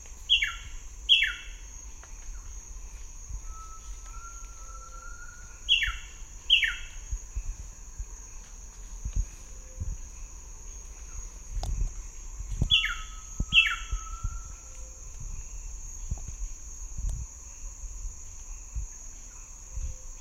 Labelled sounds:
Buff-breasted Wren (Cantorchilus leucotis)
- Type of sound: song